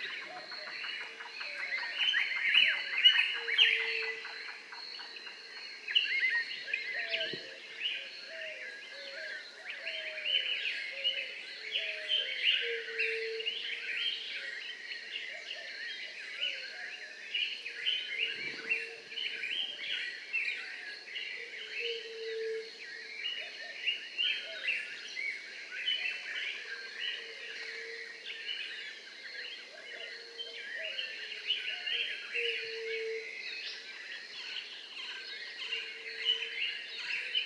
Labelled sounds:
Yellow-billed Cuckoo (Coccyzus americanus)